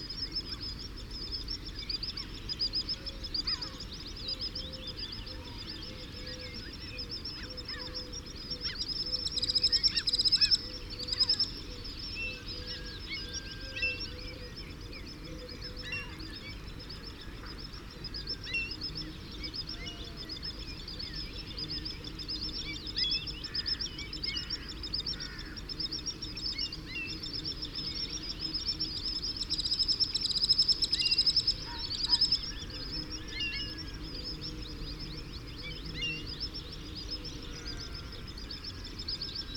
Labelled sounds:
Common Gull (Larus canus)